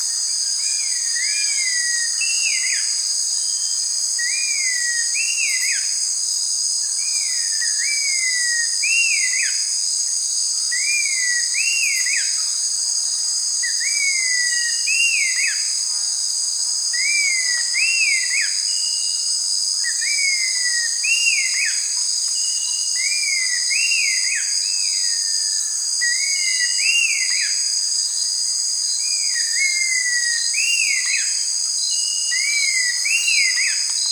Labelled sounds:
Cinnamon Attila (Attila cinnamomeus)
- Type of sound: call
- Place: Sani Lodge, Sucumbíos, Ecuador
- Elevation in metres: 240
- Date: 2019-05-08 16:30